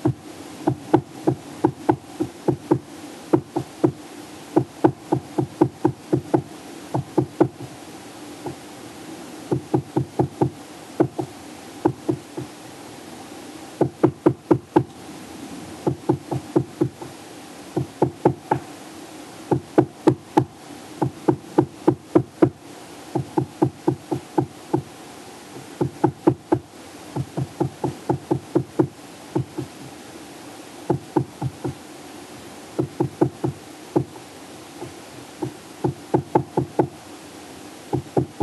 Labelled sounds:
Black Woodpecker (Dryocopus martius)
- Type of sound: drumming